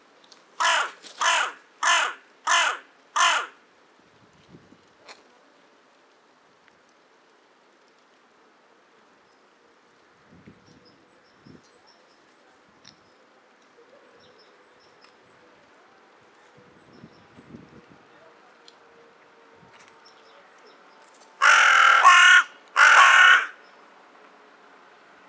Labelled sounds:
Hooded Crow (Corvus cornix)
- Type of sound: call
- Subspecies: cornix
- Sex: female, male
- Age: adult, juvenile
- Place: Berlin-Kreuzberg, Mariannenplatz, Germany
- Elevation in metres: 40
- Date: 2024-02-07 16:33
- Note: Hooded crow (Corvus cornix): An adult Hooded crow reports actions in the vicinity, a juvenile grunt, and male Hooded crows show off. Urban park enviroment with maple, poplar, basswood and plane trees, and also some bushes and lawns. OM System LS-P5; Gain: 4 dB; NR: -12 dB; SNR-Quality: A (52 dB ISO / ITU). Weather: 3° C, slight wind sw, fair sky